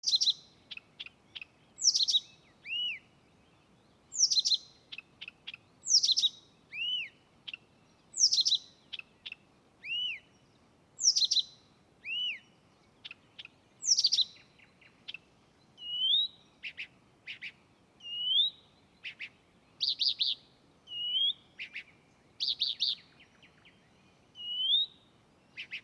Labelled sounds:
Blyth's Reed Warbler (Acrocephalus dumetorum)
- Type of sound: song
- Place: Bielsk Podlaski (near Ogrodniki), bielski, podlaskie, Poland
- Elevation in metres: 140
- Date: 2016-06-04 03:00